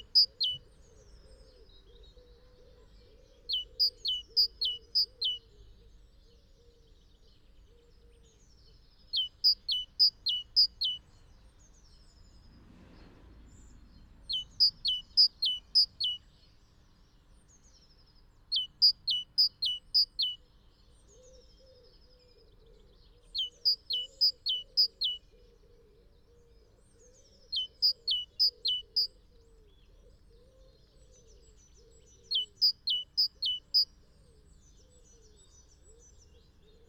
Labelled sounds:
Great Tit (Parus major)